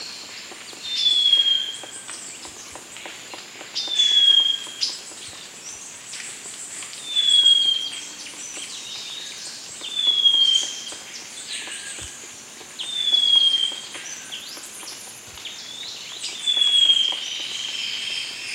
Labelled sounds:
Tawny-crowned Greenlet (Tunchiornis ochraceiceps)
- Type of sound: song
- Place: El Pauji road, Bolivar 750 -, Venezuela
- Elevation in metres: 950
- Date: 2002-07-31 10:00